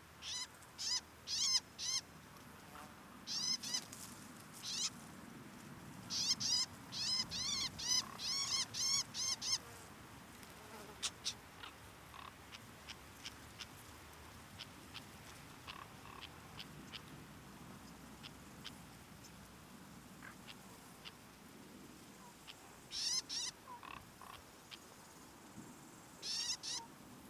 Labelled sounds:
Red-backed Shrike (Lanius collurio)